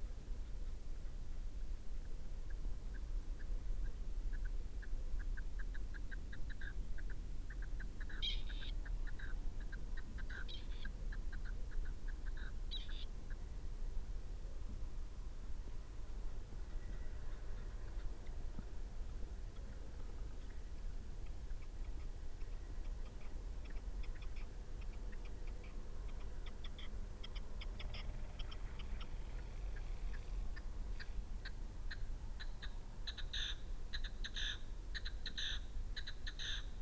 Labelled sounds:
Red-legged Partridge (Alectoris rufa)
- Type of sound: call